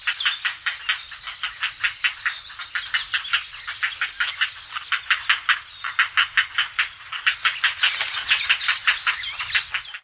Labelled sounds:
Grey Heron (Ardea cinerea)
- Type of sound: call
- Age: juvenile
- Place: Matsalu, Lihula Parish, Lääne County, Estonia
- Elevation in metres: 20
- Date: 2008-05-03 06:30